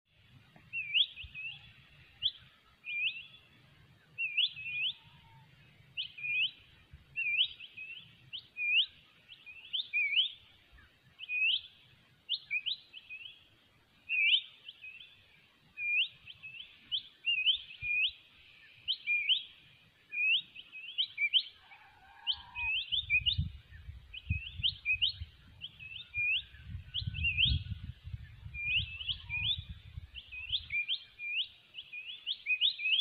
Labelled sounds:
White-browed Scrub Robin (Cercotrichas leucophrys)
- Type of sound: song
- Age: adult
- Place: Mandegee farm, oloitoktok, Kenya
- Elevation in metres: 1500
- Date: 2021-07-18 9:48
- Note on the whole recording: two birds responding to each other